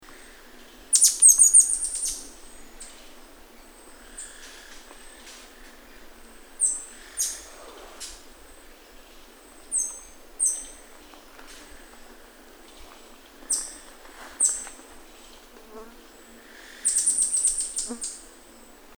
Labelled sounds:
Crimson Topaz (Topaza pella)
- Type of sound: call, song
- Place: Rebio do Gurupi, Brazil
- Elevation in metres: 80
- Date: 2018-06-22 12:00